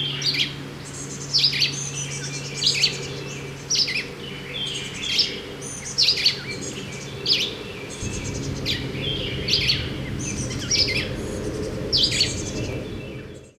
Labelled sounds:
Red-eyed Vireo (Vireo olivaceus)
- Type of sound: song